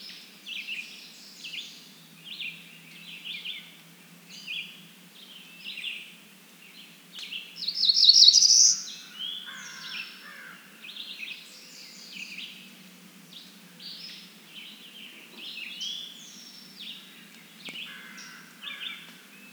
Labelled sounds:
Cerulean Warbler (Setophaga cerulea)
- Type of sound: song